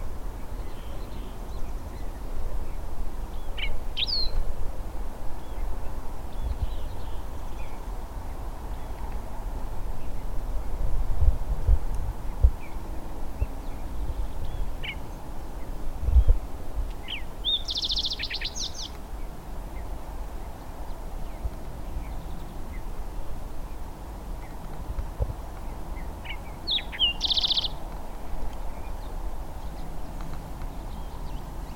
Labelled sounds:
Green-tailed Towhee (Pipilo chlorurus)
- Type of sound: song